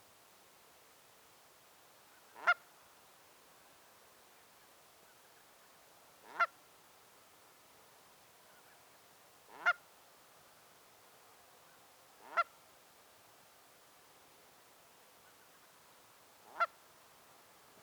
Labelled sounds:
Barnacle Goose (Branta leucopsis)